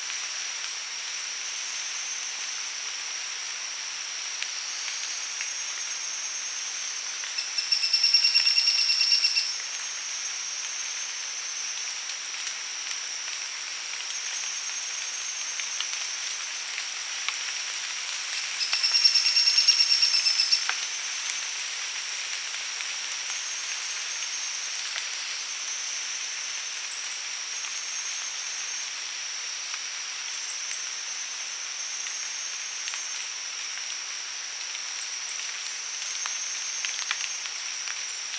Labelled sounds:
Philippine Pygmy Woodpecker (Yungipicus maculatus)
- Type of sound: song